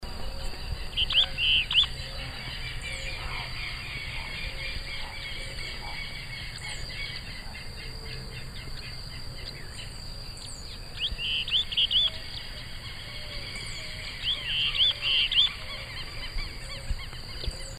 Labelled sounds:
Yellow-bellied Elaenia (Elaenia flavogaster)
- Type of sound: song
- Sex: female, male
- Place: Piracicaba, São Paulo, Brazil
- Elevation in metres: 460
- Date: 2013-02-26 07:30